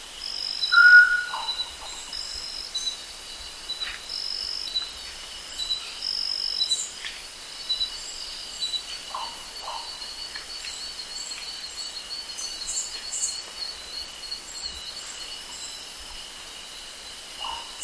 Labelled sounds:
Sulawesi Scops Owl (Otus manadensis)
- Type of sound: song